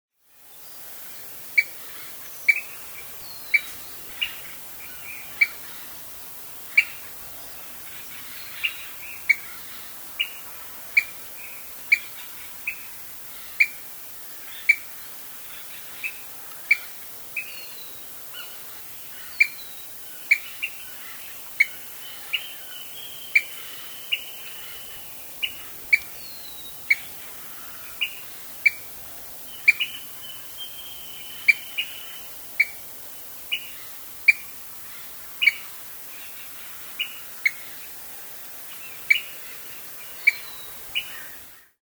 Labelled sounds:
Ash-throated Flycatcher (Myiarchus cinerascens)
- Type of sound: call
- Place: Pamo Valley, Ramona, San Diego County, California, United States
- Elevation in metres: 300
- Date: 2021-07-07 05:42